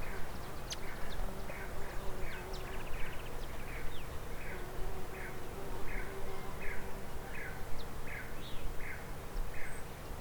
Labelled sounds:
Tawny-breasted Tinamou (Nothocercus julius)
- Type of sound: song